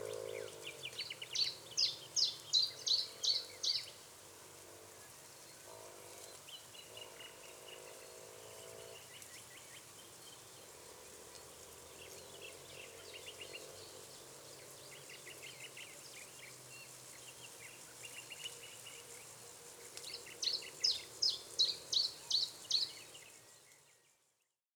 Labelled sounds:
Common Chiffchaff (Phylloscopus collybita)
- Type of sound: song